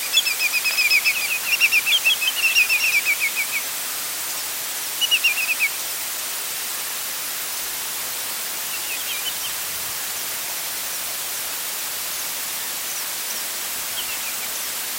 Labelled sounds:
Greater Yellowlegs (Tringa melanoleuca)
- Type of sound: call